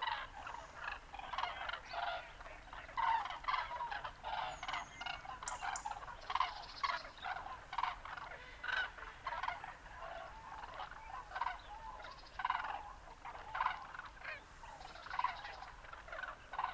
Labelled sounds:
Common Crane (Grus grus)
- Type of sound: call